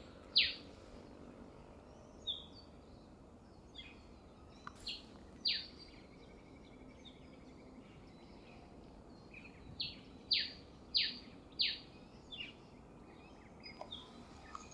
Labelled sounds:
Eastern Yellow Robin (Eopsaltria australis)
- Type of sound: call